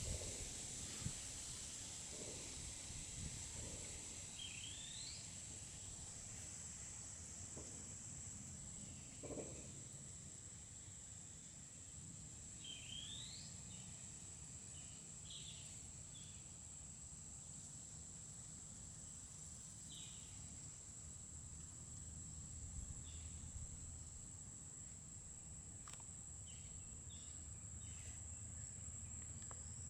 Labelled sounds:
Spot-breasted Wren (Pheugopedius maculipectus)
- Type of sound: call